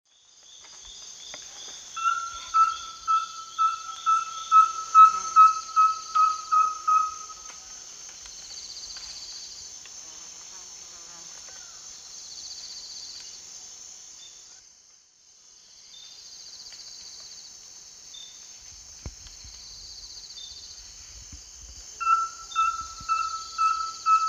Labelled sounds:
Rusty-belted Tapaculo (Liosceles thoracicus)
- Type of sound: song
- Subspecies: erithacus
- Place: Sucumbíos: 'La Selva Jungle Lodge', n bank Río Napo, Ecuador
- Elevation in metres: 220